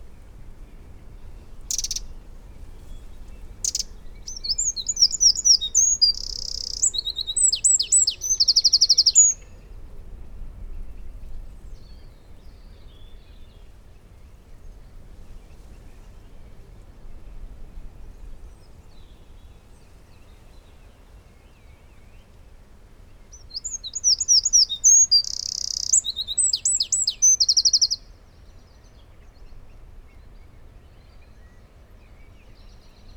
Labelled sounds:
Eurasian Wren (Troglodytes troglodytes)
- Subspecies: troglodytes